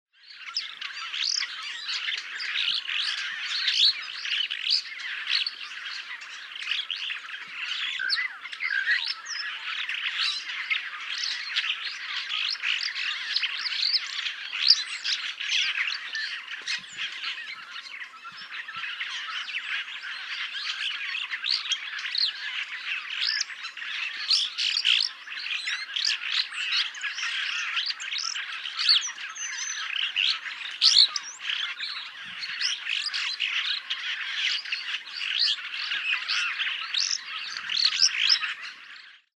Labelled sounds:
Lesser Blue-eared Starling (Lamprotornis chloropterus)
- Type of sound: call
- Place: South of Harenna forest, Ethiopia
- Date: 2015-12-12 11:00
- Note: ID certainty 80%. A large distant group of Glossy Starlings, the most prominent voice seemingly Superb Starling